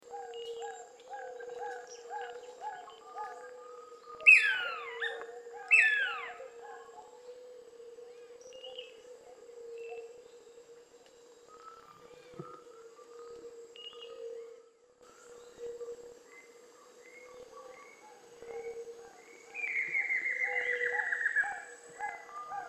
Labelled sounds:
Black-tailed Trogon (Trogon melanurus)
- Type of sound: song
- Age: adult
- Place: Puerto Ballivian, Trinidad, Bolivia
- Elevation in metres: 150
- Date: 2021-11-11 06:49
- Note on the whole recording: multiple birds, some type of "song fest" or competitive interaction vocally or ??; much of it is not very loud, but still an interesting example of some type of complex vocal interaction